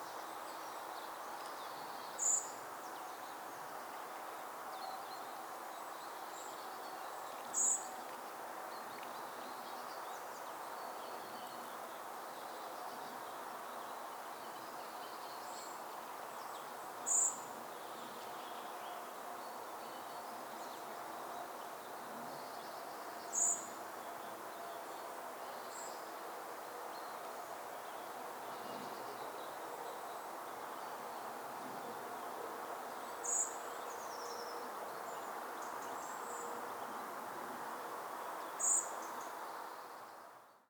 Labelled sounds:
Common Blackbird (Turdus merula)
- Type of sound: call